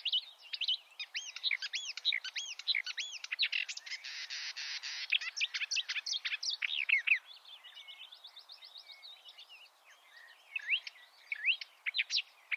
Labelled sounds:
Marsh Warbler (Acrocephalus palustris)
- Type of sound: song